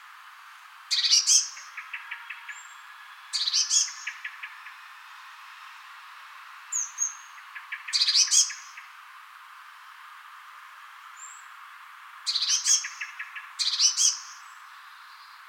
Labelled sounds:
Eurasian Blue Tit (Cyanistes caeruleus)
- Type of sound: call